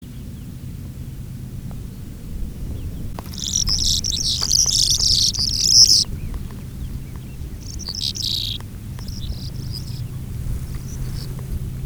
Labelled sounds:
Calandra Lark (Melanocorypha calandra)
- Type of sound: flight call
- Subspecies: psammochroa
- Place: Aral District, Kyzylorda Province, Kazakhstan
- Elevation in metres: 100
- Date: 2014-04-29 07:30